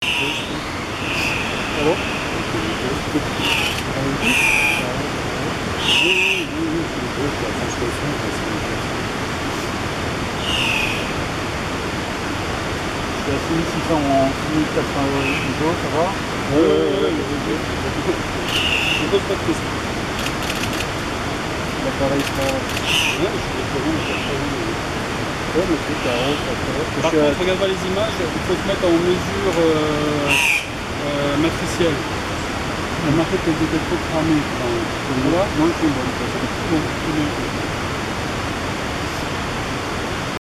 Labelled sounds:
Andean Cock-of-the-rock (Rupicola peruvianus)
- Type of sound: call
- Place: Above Jardín, Antioquia, Colombia
- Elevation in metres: 2000
- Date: 2014-07-15 04:30